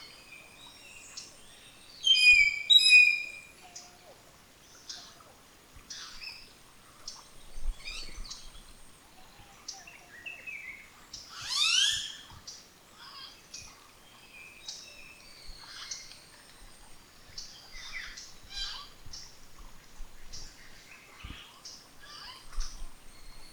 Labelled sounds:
Southern Hill Myna (Gracula indica)
- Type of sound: call